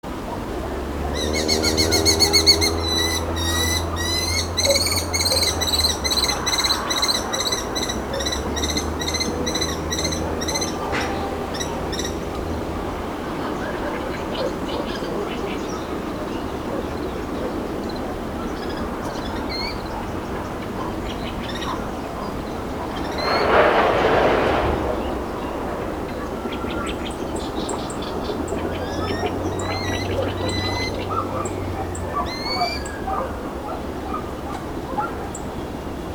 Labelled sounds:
Amur Falcon (Falco amurensis)
- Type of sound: call, song
- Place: Sibirtsevo, Chernigovskiy rayon, Primorskiy kray, Russian Federation
- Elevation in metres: 70
- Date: 2015-05-25 17:00